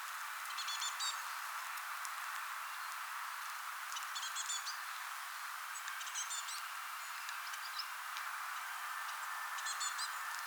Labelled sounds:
Coal Tit (Periparus ater)
- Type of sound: call
- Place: Rechka Mishiha village at Baikal Ringing Station, Tankhoy, Irkutsk, Russian Federation
- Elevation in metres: 461
- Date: 2018-05-27 17:25
- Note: Volume increase and high pass using Audacity. Also, have cut away silence